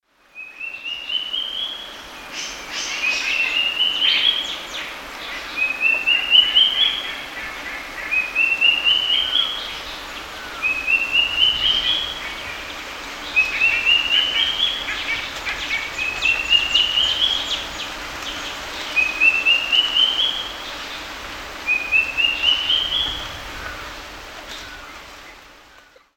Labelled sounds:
Square-tailed Drongo-Cuckoo (Surniculus lugubris)
- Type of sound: song
- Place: Thi Nuey Station, Thung Yai Naresuan Wildlife Sanctuary, Thailand
- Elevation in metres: 800
- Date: 2015-04-14 16:00